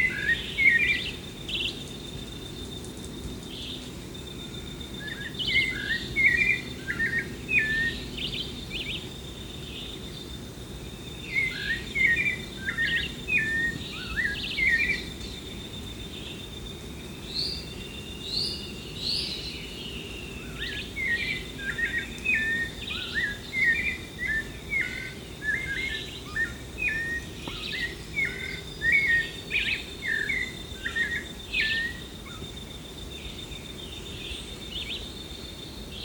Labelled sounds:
White-necked Thrush (Turdus albicollis)
- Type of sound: song